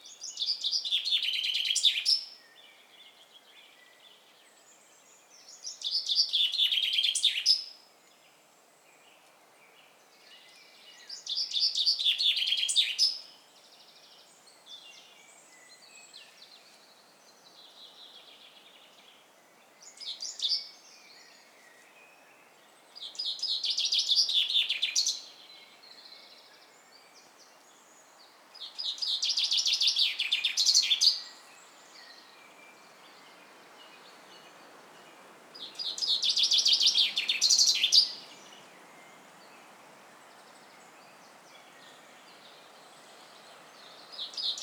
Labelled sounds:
Common Chaffinch (Fringilla coelebs)